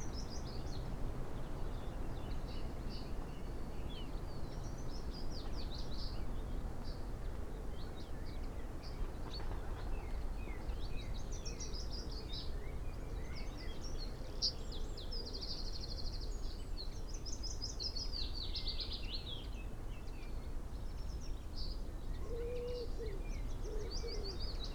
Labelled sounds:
Willow Warbler (Phylloscopus trochilus)
- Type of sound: song